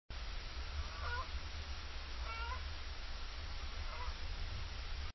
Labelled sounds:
Canada Goose (Branta canadensis)
- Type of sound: call
- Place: Munchhausen, Bas-Rhin, Alsace, France
- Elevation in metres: 110
- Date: 2015-03-15 09:00